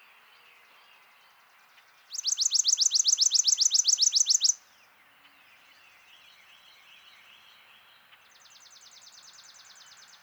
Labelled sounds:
Chipping Sparrow (Spizella passerina)
- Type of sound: song
- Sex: male
- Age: adult
- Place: Lake Arrowhead, Page County, Virginia, United States
- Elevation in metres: 340
- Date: 2024-03-28 08:14